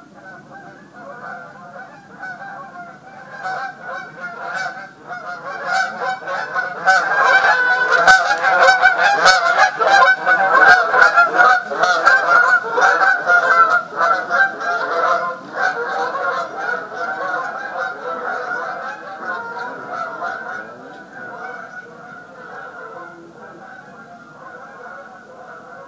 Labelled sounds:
Canada Goose (Branta canadensis)